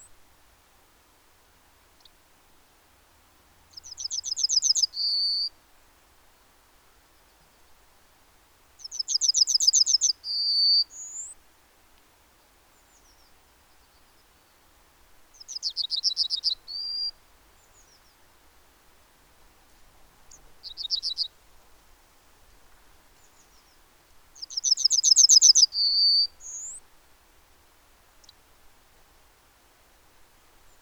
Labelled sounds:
Yellowhammer (Emberiza citrinella)